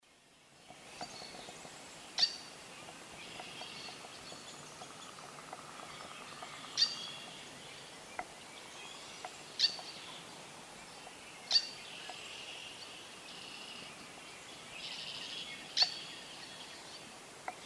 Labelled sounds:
Red-winged Blackbird (Agelaius phoeniceus)
- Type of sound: song
- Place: Bald Mountain Park, South RA, Oakland County, MI, United States
- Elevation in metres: 280
- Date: 2016-04-17 07:30